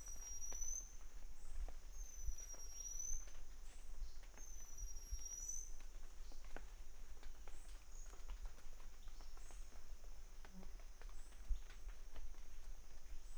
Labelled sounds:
Andean Laniisoma (Laniisoma buckleyi)